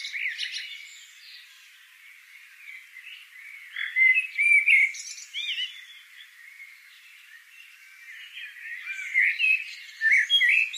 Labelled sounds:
Common Blackbird (Turdus merula)
- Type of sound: song